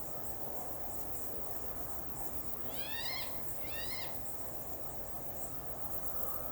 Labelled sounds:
Eleonora's Falcon (Falco eleonorae)
- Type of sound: call
- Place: Arrondissement de Bastia (near Lucciana), Haute-Corse, Corse, France
- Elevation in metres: 0
- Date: 2021-07-01 21:00